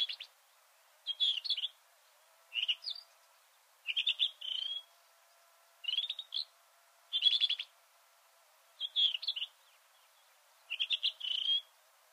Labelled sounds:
Rufous-tailed Scrub Robin (Cercotrichas galactotes)